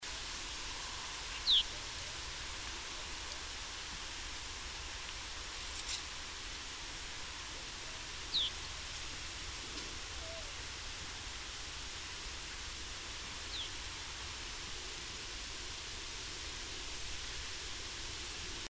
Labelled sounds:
Common Reed Bunting (Emberiza schoeniclus)
- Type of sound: flight call
- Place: Stawy w miejscowości Wilga, Ponds in Golden Oriole village, Poland
- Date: 2012-10-28 17:00
- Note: female or young